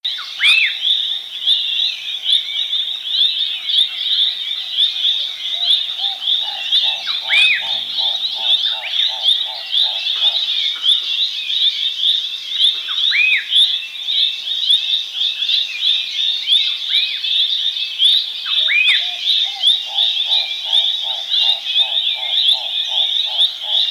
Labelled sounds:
Yellow-throated Greenbul (Arizelocichla chlorigula)
- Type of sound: song
- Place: Chervemba-area_unspecified_meters, Ndundulu Forest, Udzungwa Mts, Tanzania
- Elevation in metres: 2130
- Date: 1991-12-05 05:40